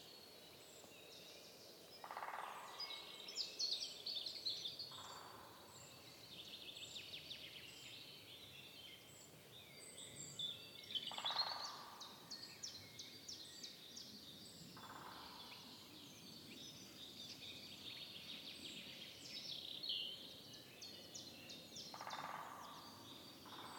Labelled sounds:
Great Spotted Woodpecker (Dendrocopos major)
- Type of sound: drumming
- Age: adult
- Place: Rives-Dervoises, Haute-Marne, Grand Est, France
- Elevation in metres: 130
- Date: 2021-04-19 12:56
- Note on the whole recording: Forêt à côté de parcelles agricoles. Spécimens en hauteur. 2 pics qui se répondent ? Temps ensoleillé